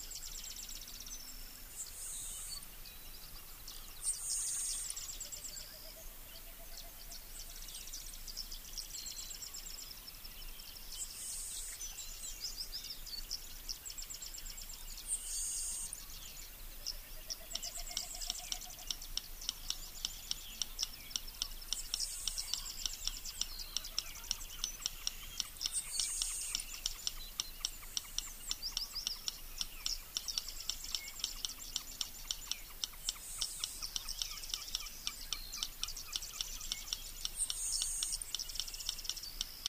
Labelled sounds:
Yellow Rail (Coturnicops noveboracensis)
- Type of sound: song